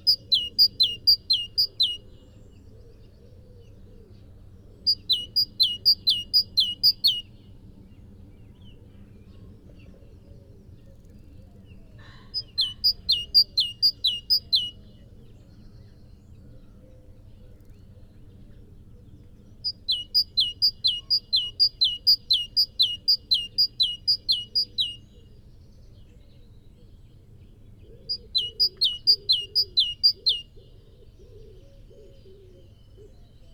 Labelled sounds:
Great Tit (Parus major)
- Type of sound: song